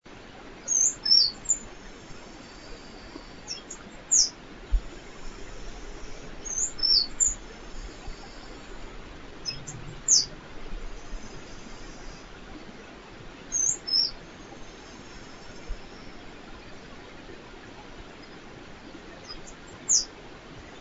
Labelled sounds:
Tricolored Brushfinch (Atlapetes tricolor)
- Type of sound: call
- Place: Apaya, Satipo Road, Junin, Peru
- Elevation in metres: 2100
- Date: 2010-02-19